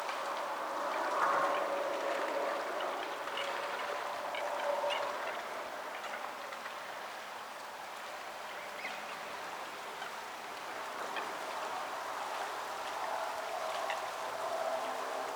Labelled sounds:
American Coot (Fulica americana)
- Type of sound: call
- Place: Croton Lakes Road / New Croton Reservoir, Yorktown, New York, United States
- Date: 2021-03-09 17:00